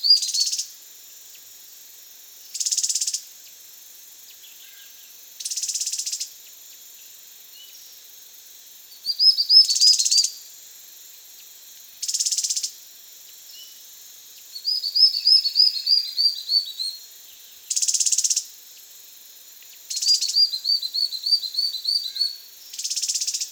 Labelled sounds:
White-bibbed Antbird (Myrmoderus loricatus)